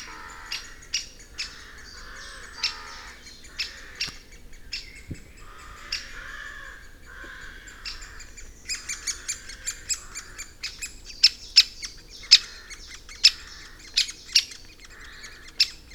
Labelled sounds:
Great Spotted Woodpecker (Dendrocopos major)